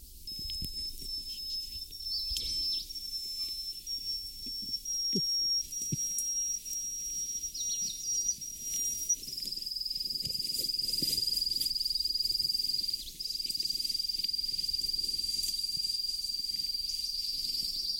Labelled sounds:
Yellow-bellied Bush Warbler (Horornis acanthizoides)
- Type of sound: song
- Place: Foping Nature Reserve, Qinling Mountains, Shaanxi, China
- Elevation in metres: 1600
- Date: 2015-05-26 09:30